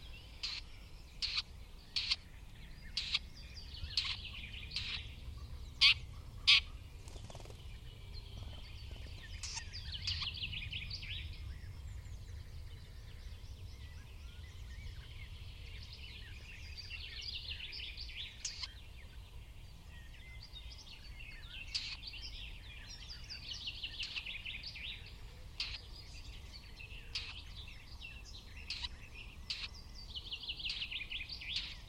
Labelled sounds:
Red-backed Shrike (Lanius collurio)